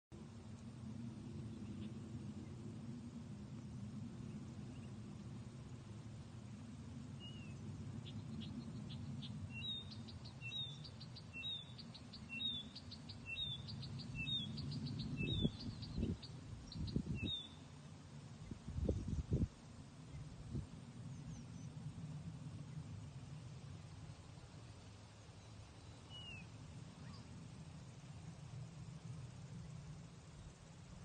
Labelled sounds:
Blyth's Reed Warbler (Acrocephalus dumetorum)
- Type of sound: song
- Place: Strängnäs Municipality, Södermanlands län, Sweden
- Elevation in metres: 10
- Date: 2018-07-03 10:00